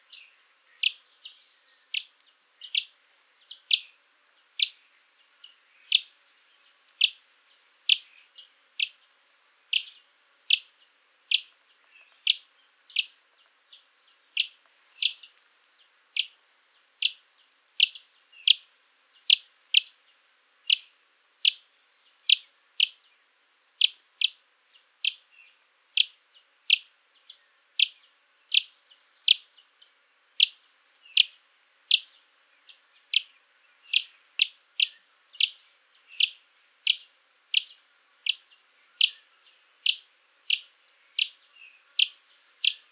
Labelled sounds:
Grey-crowned Warbler (Phylloscopus tephrocephalus)
- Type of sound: call
- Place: Diqing Tibetan Autonomous Prefecture, Meilixue Shan, Yunnan, China
- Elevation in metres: 3400
- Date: 2014-06-01 12:00
- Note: Mixed woodland. Normalised, 8dB NR, 12dB HP 1500Hz